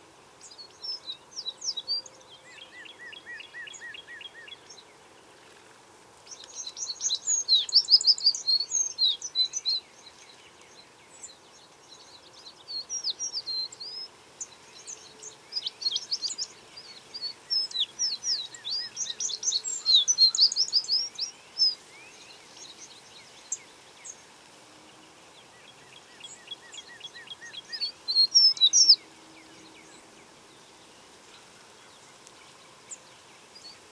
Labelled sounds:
American Tree Sparrow (Spizelloides arborea)
- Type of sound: song